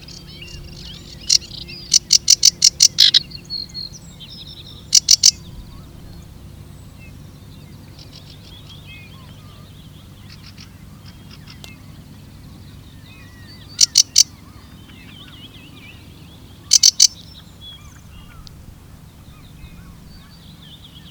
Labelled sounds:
Sedge Warbler (Acrocephalus schoenobaenus)